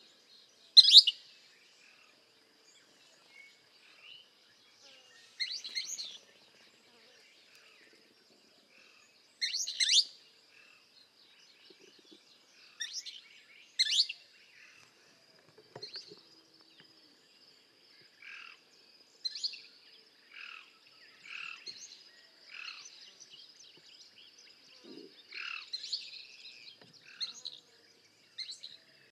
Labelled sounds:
Thick-billed Kingbird (Tyrannus crassirostris)
- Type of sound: call